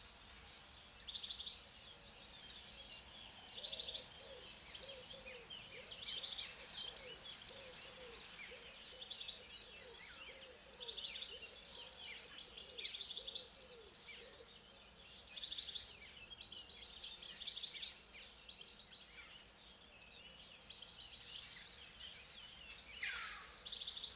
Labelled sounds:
Common Swift (Apus apus)
- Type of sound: flight call